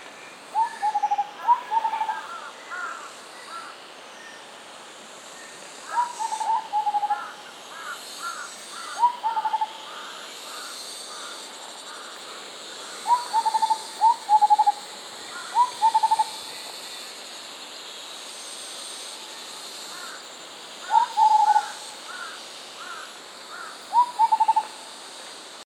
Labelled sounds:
White-browed Scimitar Babbler (Pomatorhinus schisticeps)